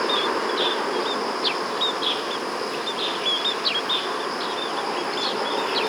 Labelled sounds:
Scaly-breasted Munia (Lonchura punctulata)
- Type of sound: call
- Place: Jiji Township, Taiwan
- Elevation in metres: 240
- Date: 2020-09-18 08:00